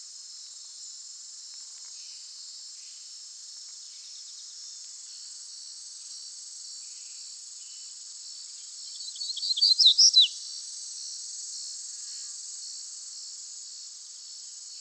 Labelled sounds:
Black-throated Grey Warbler (Setophaga nigrescens)
- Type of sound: song